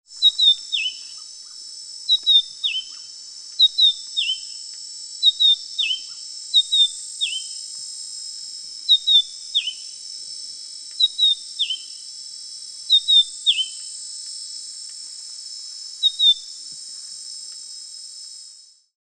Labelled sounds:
White-browed Scrub Robin (Cercotrichas leucophrys)